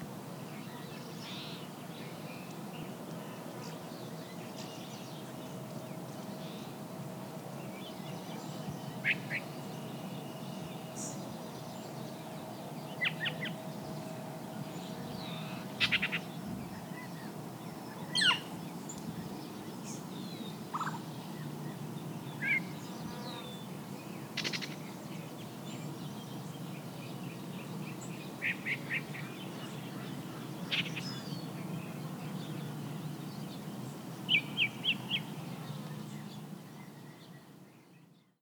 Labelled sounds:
Yellow-breasted Chat (Icteria virens)
- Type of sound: song